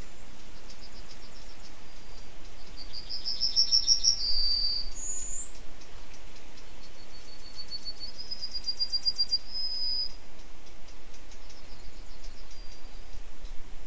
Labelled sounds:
Yellowhammer (Emberiza citrinella)
- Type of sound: song